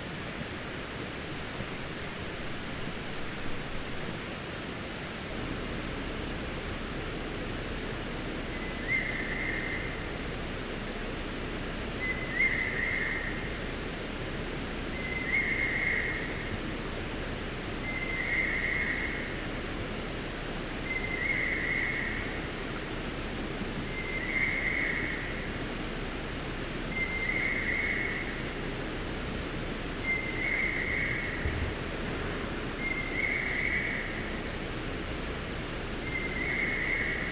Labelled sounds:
Large Hawk-Cuckoo (Hierococcyx sparverioides)
- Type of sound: song